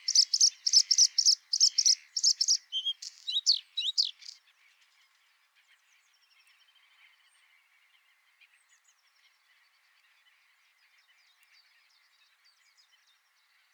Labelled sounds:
Bluethroat (Luscinia svecica)
- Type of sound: song